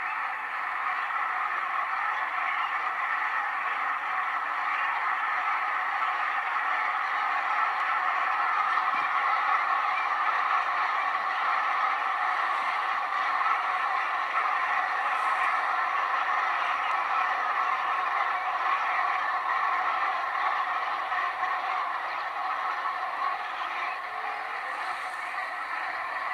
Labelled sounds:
Brant Goose (Branta bernicla)
- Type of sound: call, flight call
- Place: Roz-sur-Couesnon, Ille-et-Vilaine, Bretagne, France
- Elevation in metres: 0
- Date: 2016-12-01 09:00
- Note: Groupe hivernant de plus de 3000 ind. sur le pré-salé Ouest du Mont-Saint-Michel